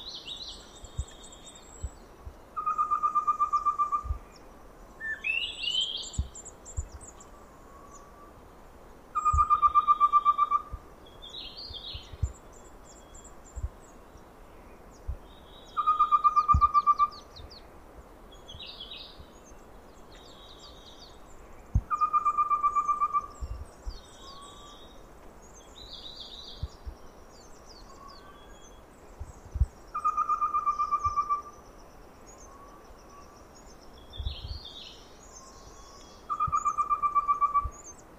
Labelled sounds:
Slender-billed Scimitar Babbler (Pomatorhinus superciliaris)
- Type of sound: song